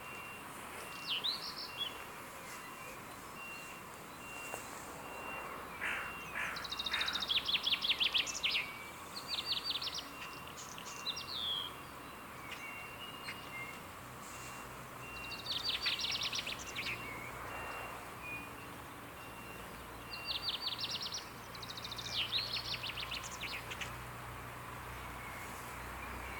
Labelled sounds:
Common Redstart (Phoenicurus phoenicurus)
- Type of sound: aberrant, song
- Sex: male
- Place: Laufen, Laufen, Basel-Landschaft, Switzerland
- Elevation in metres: 380
- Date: 2016-04-21 08:10